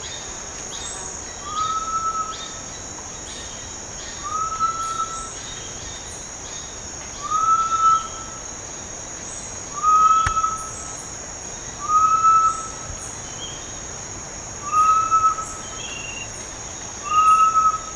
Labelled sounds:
Tawny-faced Quail (Rhynchortyx cinctus)